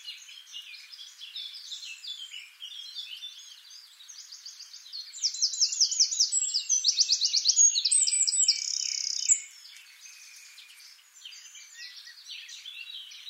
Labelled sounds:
Eurasian Wren (Troglodytes troglodytes)
- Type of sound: song